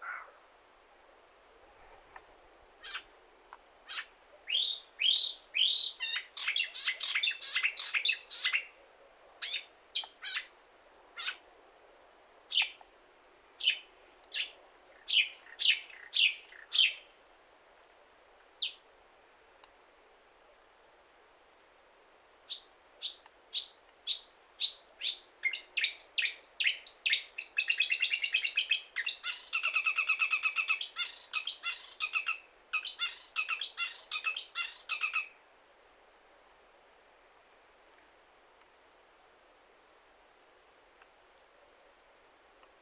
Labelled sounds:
Marsh Warbler (Acrocephalus palustris)
- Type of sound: song